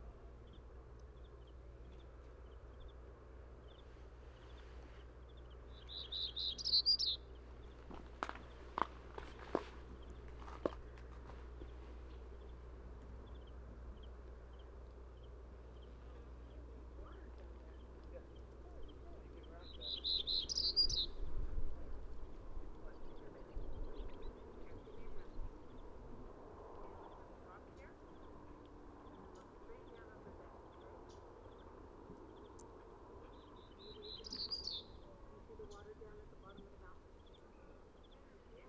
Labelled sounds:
Black-throated Grey Warbler (Setophaga nigrescens)
- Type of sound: song